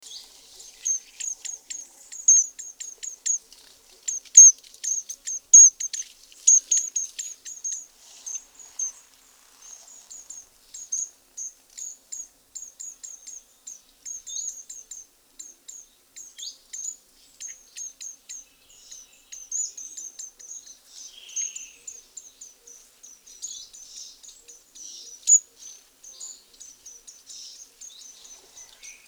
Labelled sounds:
Yellow-bellied Waxbill (Coccopygia quartinia)
- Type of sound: call
- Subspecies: quartinia
- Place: Harenna Forest, Ethiopia
- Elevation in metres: 2100
- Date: 2015-01-03 09:00
- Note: calls from a fairly large flock of this species moving through a weedy margin of a road through secondary forest